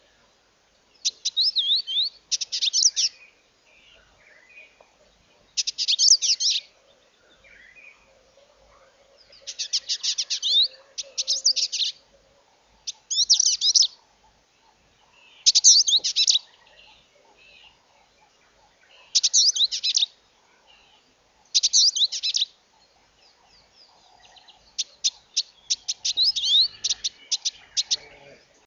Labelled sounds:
Village Indigobird (Vidua chalybeata)
- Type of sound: song